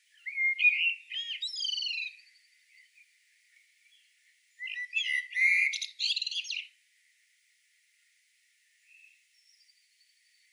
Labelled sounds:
Common Blackbird (Turdus merula)
- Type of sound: song
- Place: Brummen, Kampweg (near Brummen), Brummen, Gelderland, Netherlands
- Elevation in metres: 10
- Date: 2019-04-15 18:30